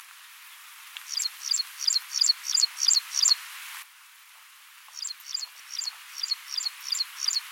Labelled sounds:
Graceful Prinia (Prinia gracilis)
- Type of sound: song
- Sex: male
- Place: Emek HaMayanot, Israel, North District
- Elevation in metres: -240
- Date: 2020-02-01 13:45